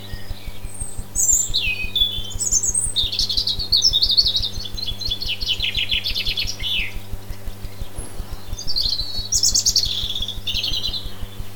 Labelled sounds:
European Robin (Erithacus rubecula)
- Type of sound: song
- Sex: male
- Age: adult
- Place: Saint-Gervais-en-Belin, Sarthe, Pays de la Loire, France
- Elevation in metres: 50
- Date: 2020-05-27 21:00